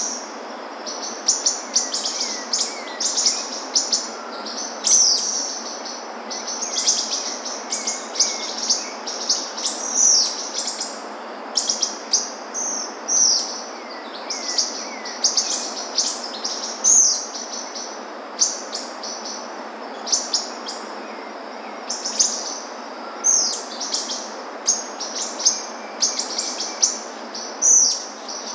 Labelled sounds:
Olive-green Tanager (Orthogonys chloricterus)